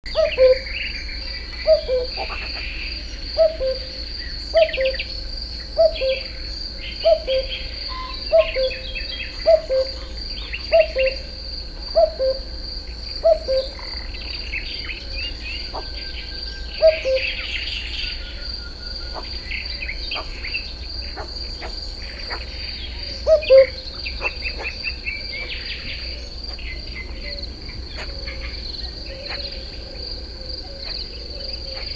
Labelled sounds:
Common Cuckoo (Cuculus canorus)
- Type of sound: call
- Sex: male
- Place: Bugyi, Gyáli, Pest County, Hungary
- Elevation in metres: 90
- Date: 2017-05-12 19:31